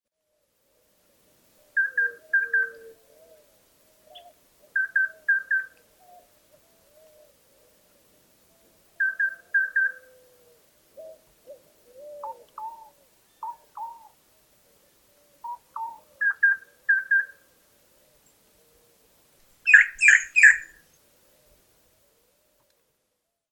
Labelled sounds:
Solitary Cacique (Cacicus solitarius)
- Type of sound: call
- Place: Estancia El Potrero, Gualeguaychu, Entre Rios, Argentina